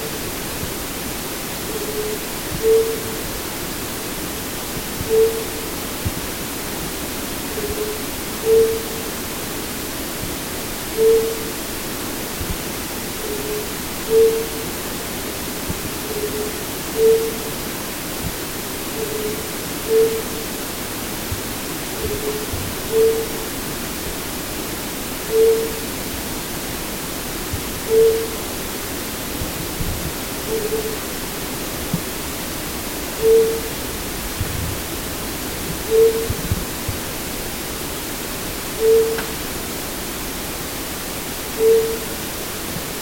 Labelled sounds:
Flammulated Owl (Psiloscops flammeolus)
- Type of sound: call